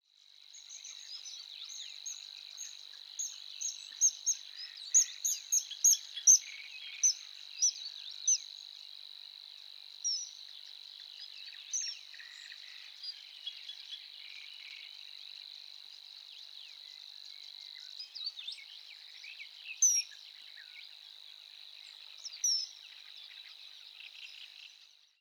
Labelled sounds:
Common Kingfisher (Alcedo atthis)
- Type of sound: song
- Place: Palupõhja, Puhja Parish, Tartu maakond, Estonia
- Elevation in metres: 40
- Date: 2023-05-20 06:00